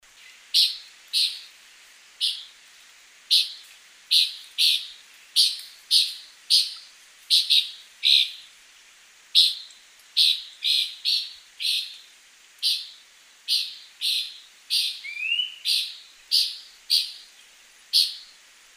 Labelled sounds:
Horsfield's Babbler (Malacocincla sepiaria)
- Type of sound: alarm call, call
- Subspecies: harterti
- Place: Danum Valley Field Centre, Danum Valley, Sabah, Borneo, Malaysia
- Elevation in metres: 160
- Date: 2008-06-23